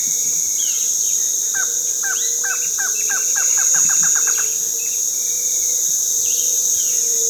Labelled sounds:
Northern Slaty Antshrike (Thamnophilus punctatus)
- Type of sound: song
- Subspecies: huallagae
- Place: Quebrada Upaquihua, San Martin dept., Peru
- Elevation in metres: 260
- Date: 2022-11-08 08:00